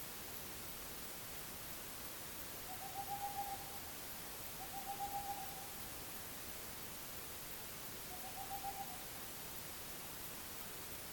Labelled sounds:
Boreal Owl (Aegolius funereus)